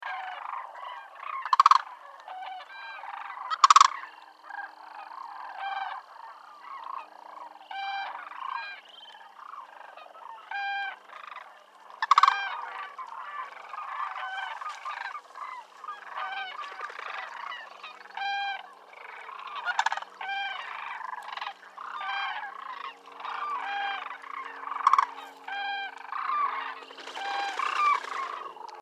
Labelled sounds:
Sandhill Crane (Antigone canadensis)
- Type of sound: call
- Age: adult
- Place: Whitewater Draw WA, near McNeal, Cochise Co, Arizona, United States
- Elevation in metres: 1200
- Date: 2020-11-12 16:47
- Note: many around, but featuring a half dozen wintering birds in the foreground that were doing a little bit of courting, with some jumping with wings raised